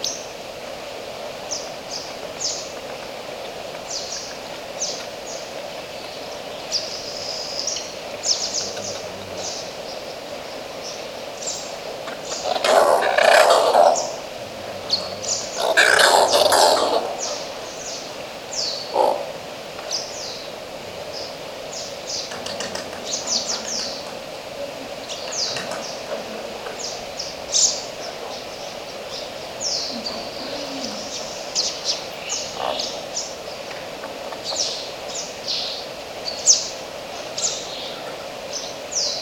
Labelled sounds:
Oilbird (Steatornis caripensis)
- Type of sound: call